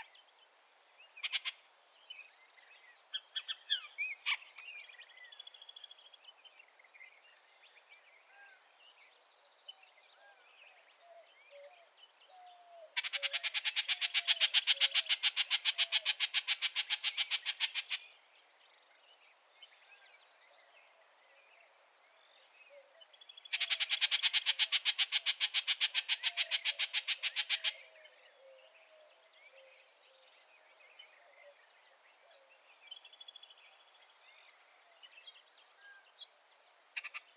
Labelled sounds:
Bullock's Oriole (Icterus bullockii)